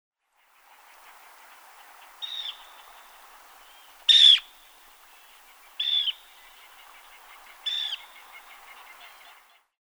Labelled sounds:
Dunlin (Calidris alpina)
- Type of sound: flight call
- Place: Dividing Creek, NJ, United States
- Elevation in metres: 0
- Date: 2013-04-27 04:09
- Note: in flight at night